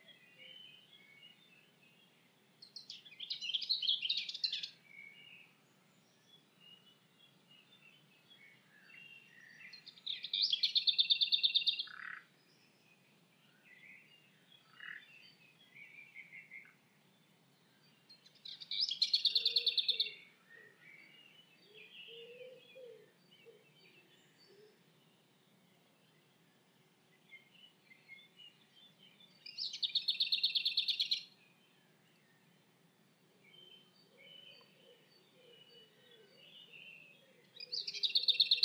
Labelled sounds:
Lesser Whitethroat (Curruca curruca)
- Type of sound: song